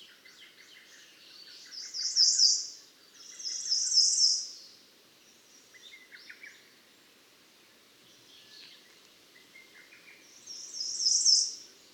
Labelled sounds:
Ijima's Leaf Warbler (Phylloscopus ijimae)
- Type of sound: song